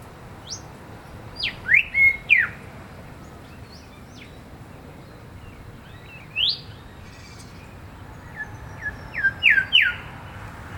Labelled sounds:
Australian Golden Whistler (Pachycephala pectoralis)